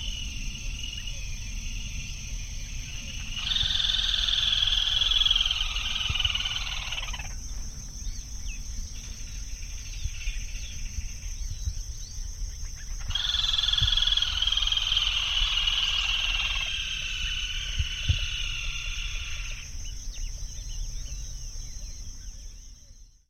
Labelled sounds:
Rufous-sided Crake (Laterallus melanophaius)
- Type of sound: song